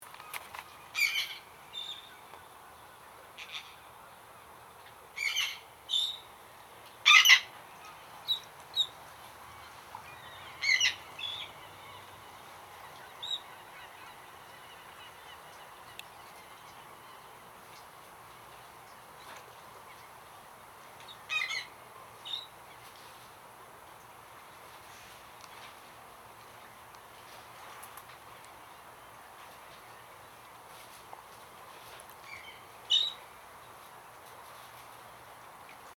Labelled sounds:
Royal Tern (Thalasseus maximus)
- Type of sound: call, flight call
- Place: Delmarva Peninsula (near Ocean City), Worcester County, Maryland, United States
- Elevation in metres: 0
- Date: 2021-08-02 07:00
- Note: About 20m away at closest, one individual carrying a fish and being chased by other birds